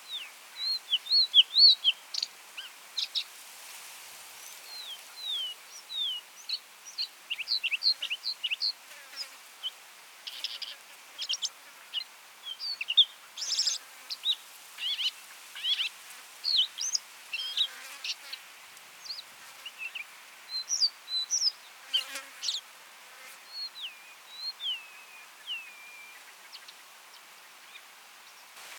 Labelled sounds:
Kalahari Scrub Robin (Cercotrichas paena)
- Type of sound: song